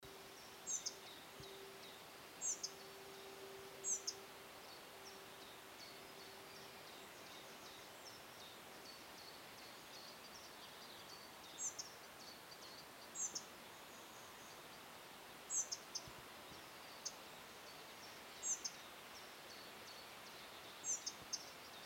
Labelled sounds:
Spotted Flycatcher (Muscicapa striata)
- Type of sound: alarm call
- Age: adult
- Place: Grand-Laviers, Somme, Hauts-de-France, France
- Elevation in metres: 30
- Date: 2020-07-21 14:00